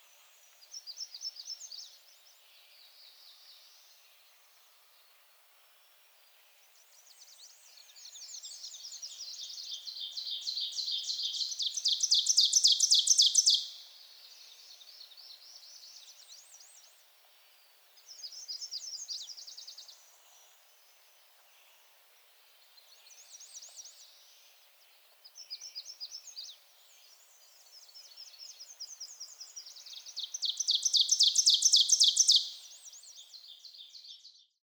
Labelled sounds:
Ovenbird (Seiurus aurocapilla)
- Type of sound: song